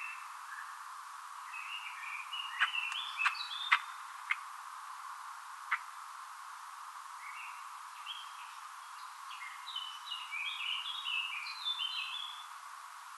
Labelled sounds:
Eurasian Blackcap (Sylvia atricapilla)
- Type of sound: song